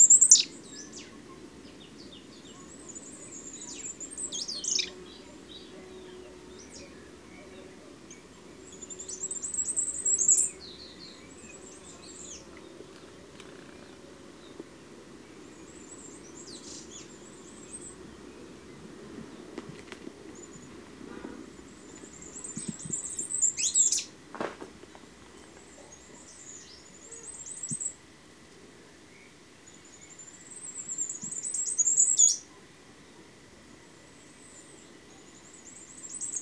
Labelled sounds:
Goldcrest (Regulus regulus)
- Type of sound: song